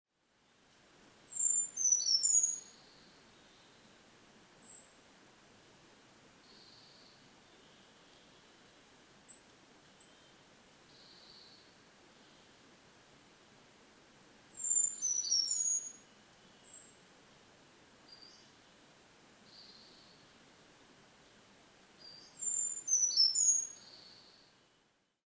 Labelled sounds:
Brown Creeper (Certhia americana)
- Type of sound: song
- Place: Discovery Park, King Co., WA, United States
- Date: 2012-07-12 08:30